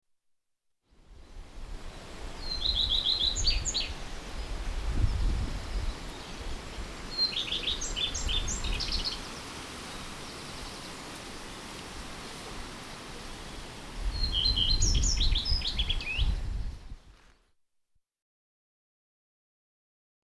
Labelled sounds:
Common Redstart (Phoenicurus phoenicurus)
- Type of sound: song
- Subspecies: phoenicurus
- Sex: male
- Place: Dune reserve near Castricum, Noord-Holland, Netherlands
- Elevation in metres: 2
- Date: 2002-05-28